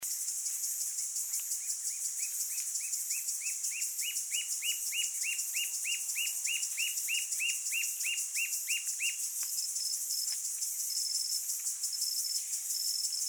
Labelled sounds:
Rusty-breasted Nunlet (Nonnula rubecula)
- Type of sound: song
- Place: Highway 101 SW de Cataratas de Iguazu, PN Iguazu, Missiones, Argentina
- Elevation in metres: 220
- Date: 2011-02-18 10:40
- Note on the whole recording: Response to playback from two birds about 7m up in vines and second growth forest edge